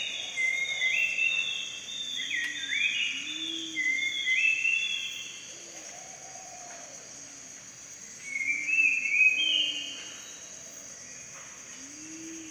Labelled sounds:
Sulawesi Babbler (Pellorneum celebense)
- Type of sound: song